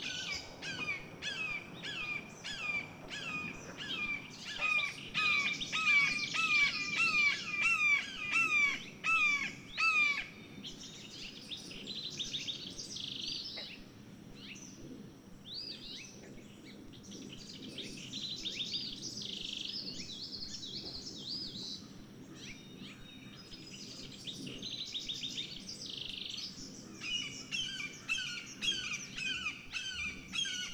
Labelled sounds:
Red-shouldered Hawk (Buteo lineatus)
- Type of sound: begging call